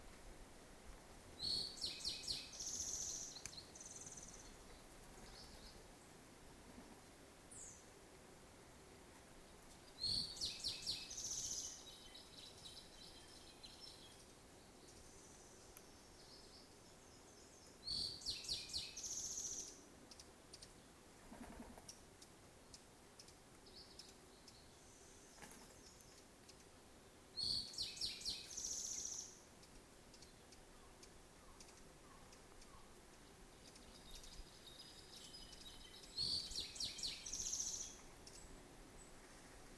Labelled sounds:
Collared Towhee (Pipilo ocai)
- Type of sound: song
- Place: Nevado de Colima, Jalisco, Mexico
- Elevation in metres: 2045
- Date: 2010-05-29 7:42